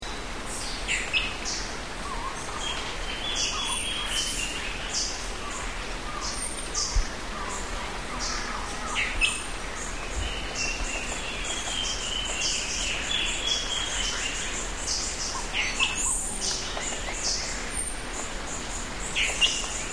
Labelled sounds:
Dwarf Tyrant-Manakin (Tyranneutes stolzmanni)
- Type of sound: song
- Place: Km 6 on road to Warnes, Riberalta, Beni, Bolivia
- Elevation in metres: 135
- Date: 1994-03-29 10:00
- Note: A mixed flock was present nearby